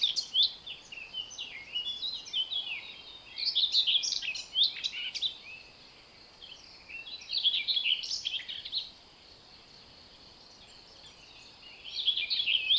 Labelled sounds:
Common Whitethroat (Curruca communis)